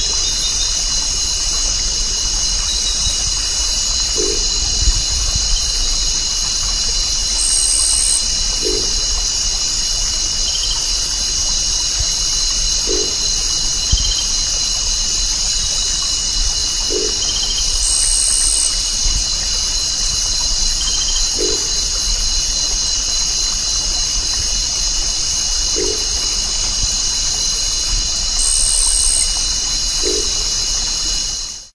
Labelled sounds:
Crested Owl (Lophostrix cristata)
- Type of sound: song